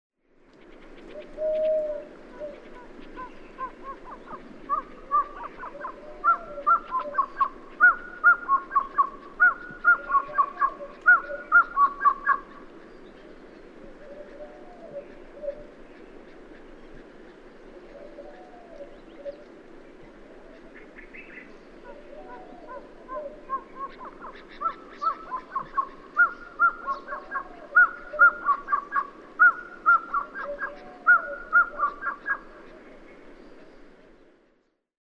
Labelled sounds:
Arabian Partridge (Alectoris melanocephala)
- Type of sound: call, song
- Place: Ayn Hamran, Dhofar Governorate, Oman
- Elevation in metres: 110
- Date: 2023-01-27 10:00